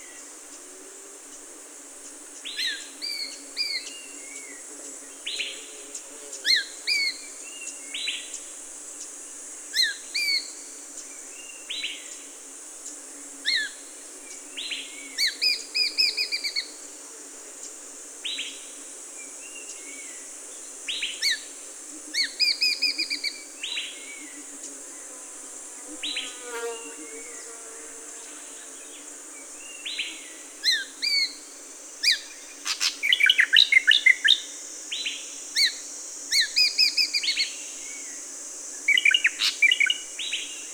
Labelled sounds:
Bronzed Drongo (Dicrurus aeneus)
- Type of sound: call